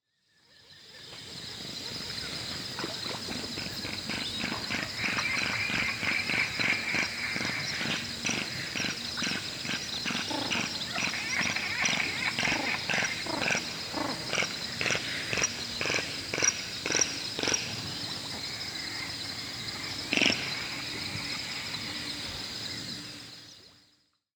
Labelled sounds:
Raja Shelduck (Radjah radjah)
- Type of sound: flight call
- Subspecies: rufitergum
- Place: Twelve Mile Lagoon, Lakefield National Park, Queensland, Australia
- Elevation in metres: 50
- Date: 2018-09-04 03:00
- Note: Rattling calls in flight